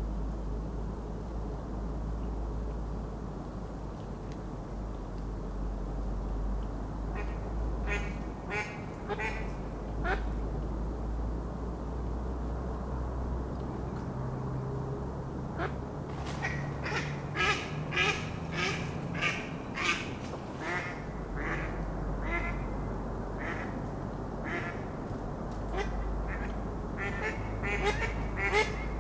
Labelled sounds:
Mallard (Anas platyrhynchos)
- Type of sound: call